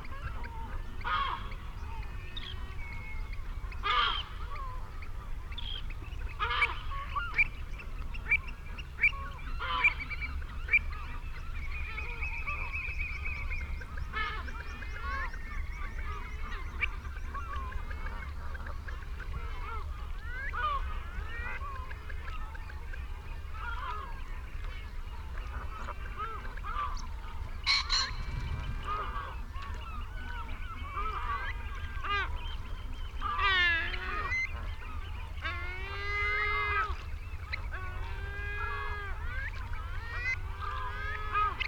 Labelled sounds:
Pied Avocet (Recurvirostra avosetta)
- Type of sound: call